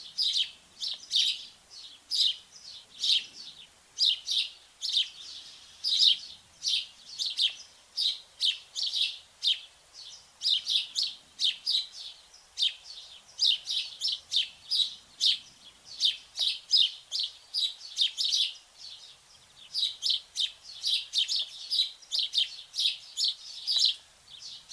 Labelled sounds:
House Sparrow (Passer domesticus)